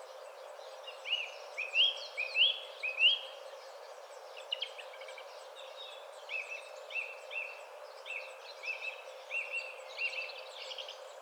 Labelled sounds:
Song Thrush (Turdus philomelos)